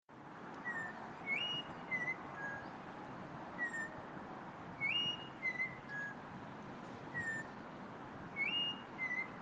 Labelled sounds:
Yellow-backed Oriole (Icterus chrysater)
- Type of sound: song
- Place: Chía, Chía, Cundinamarca, Colombia
- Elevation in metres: 2500
- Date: 2018-06-08 07:00
- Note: The bird was on top of a tree, with, most likely, a partner. They both sang similar songs. Bottom plumage was yellow, rest of the body black-browndish. About 17-22 centimeters tall. Not sure about the lenght from wing to wing. The song was recorded in a Montane savanna, in Chia, Cundinamarca, Colombia. Didnt hear extra calls while flying